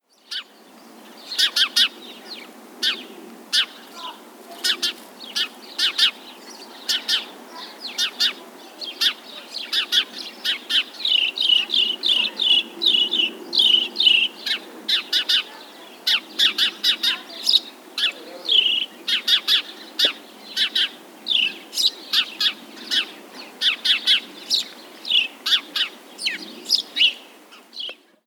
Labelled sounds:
House Sparrow (Passer domesticus)
- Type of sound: sec.)
- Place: Tychy, Tychy, śląskie 260 call, some trill (from, Poland
- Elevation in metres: 11
- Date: 2019-01-07 14:30